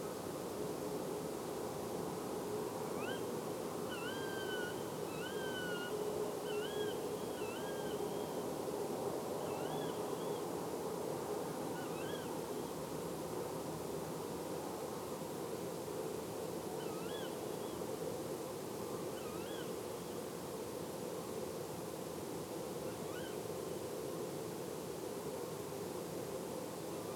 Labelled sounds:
Tawny Owl (Strix aluco)
- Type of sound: call
- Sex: female
- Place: Voorschoten, Voorschoten, Zuid-Holland, Netherlands
- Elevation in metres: 0
- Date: 2020-10-16 04:00
- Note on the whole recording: Two tawny owls calling